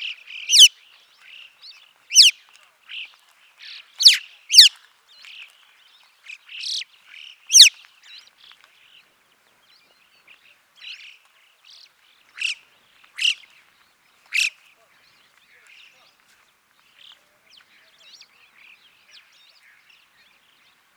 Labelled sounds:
Alpine Chough (Pyrrhocorax graculus)
- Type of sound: call